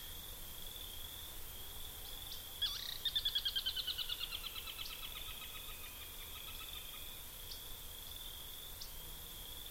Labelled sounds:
Sora (Porzana carolina)
- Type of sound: whinny
- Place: Foam Lake No. 276 (near Margo), Division No. 10, Saskatchewan, Canada
- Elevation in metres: 550
- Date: 2014-06-27 22:00